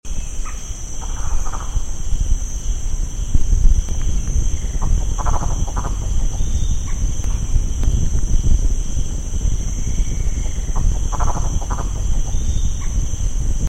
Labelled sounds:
Pompadour Cotinga (Xipholena punicea)
- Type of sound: call
- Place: Manaus, Amazonas, Brazil
- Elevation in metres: 100
- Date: 2010-06-15 09:00